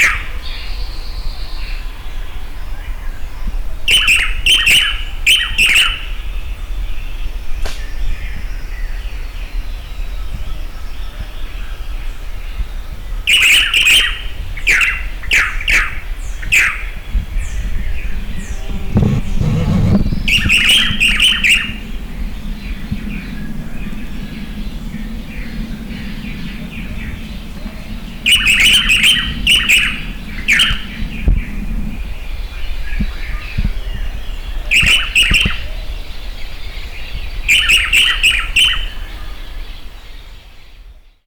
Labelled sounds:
Blue Manakin (Chiroxiphia caudata)
- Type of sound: song